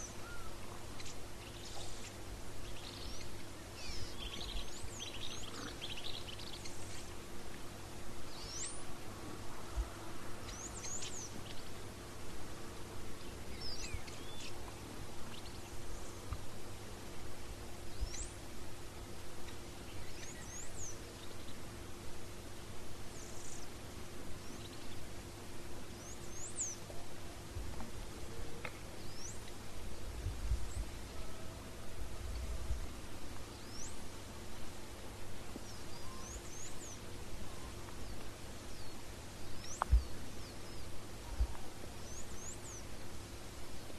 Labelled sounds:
Grey-winged Inca Finch (Incaspiza ortizi)
- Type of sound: song